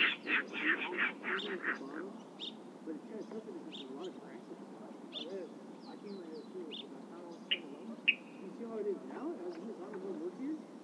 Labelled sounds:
Virginia Rail (Rallus limicola)